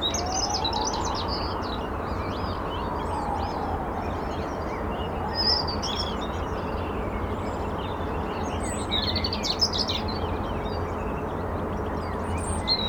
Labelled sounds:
European Robin (Erithacus rubecula)
- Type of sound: song